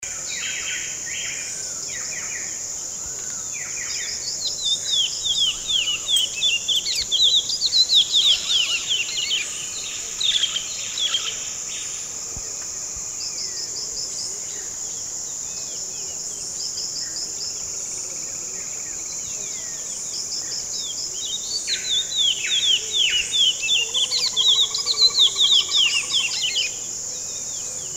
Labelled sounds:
Chestnut-bellied Seed Finch (Sporophila angolensis)
- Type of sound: song
- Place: San Lorenzo, Loreto, Peru
- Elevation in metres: 160
- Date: 2013-06-10 07:30